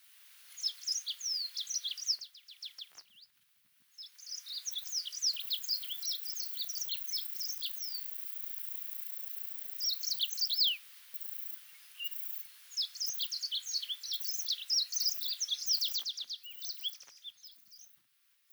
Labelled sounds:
Reichenow's Seedeater (Crithagra reichenowi)
- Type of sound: song
- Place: Ol Donyo Sabuk National Park, Machakos, Kenya
- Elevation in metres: 1800
- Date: 2019-06-02 10:30